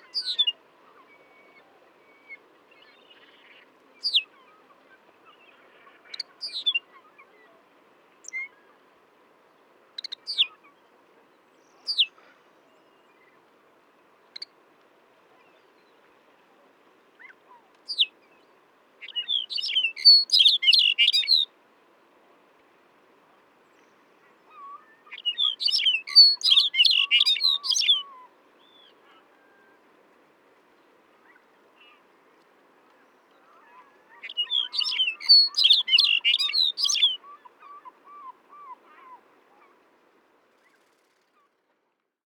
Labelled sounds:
Lapland Longspur (Calcarius lapponicus)